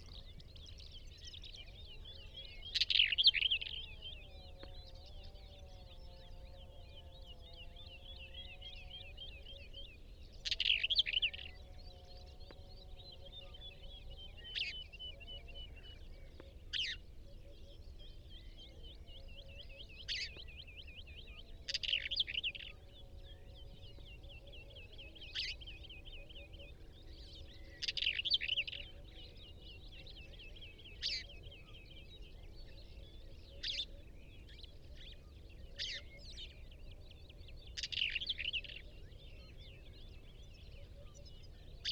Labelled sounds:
Western Black-eared Wheatear (Oenanthe hispanica)